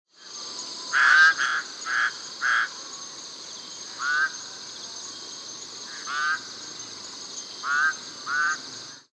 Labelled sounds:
Pied Crow (Corvus albus)
- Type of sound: call
- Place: Amani nature reserve, Tanga, Tanzania
- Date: 2019-11-05 17:30
- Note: Call of three birds in flight